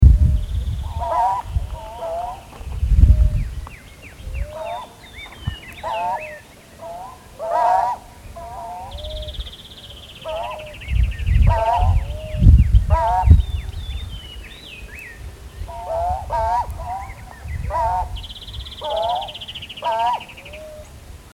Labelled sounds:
Turquoise-browed Motmot (Eumomota superciliosa)
- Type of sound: call
- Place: Rio Lagartos, Yucatán, Mexico
- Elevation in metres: 7
- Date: 2006-05-07 7:40